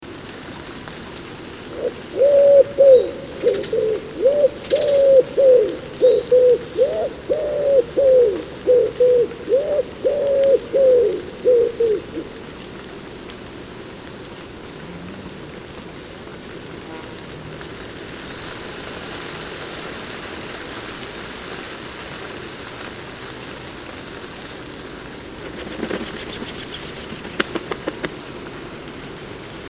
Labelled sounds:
Common Wood Pigeon (Columba palumbus)
- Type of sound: song
- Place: Källedalen, Fröstorp, Tibro, Västergötland, Sweden
- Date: 2010-07-13 17:11